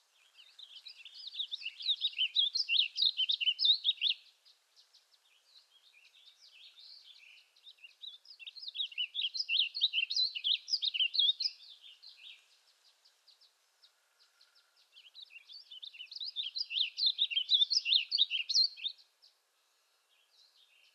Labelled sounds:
Warbling Vireo (Vireo gilvus)
- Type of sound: song